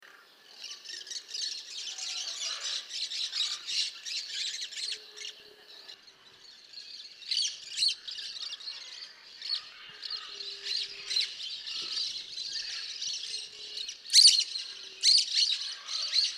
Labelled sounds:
Cliff Parakeet (Myiopsitta luchsi)
- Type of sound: call
- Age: adult
- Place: Reserva Paraba Frente Roja (Armonia), Departamento de Cochabamba, Bolivia
- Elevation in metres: 1500
- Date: 2021-11-21 08:44
- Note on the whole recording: small groups at nest colonies on cliffs; interval shortened at 0:40, calls from about 15 at a nest structure on the cliff; interval shortened at 1:22, two birds on their nest on the cliff face, taking off at the end; shortened at 2:50 for six at a nest on the cliff